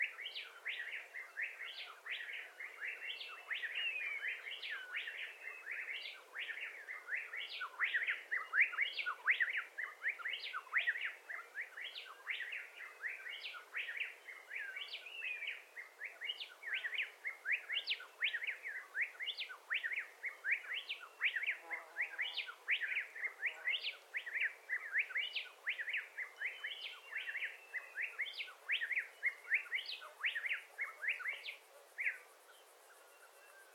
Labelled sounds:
Plain-tailed Wren (Pheugopedius euophrys)
- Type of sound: duet
- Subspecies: euophrys
- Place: Calacali (near Quito), Metropolitan District of Quito, Pichincha, Ecuador
- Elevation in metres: 3000
- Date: 2016-01-26 08:30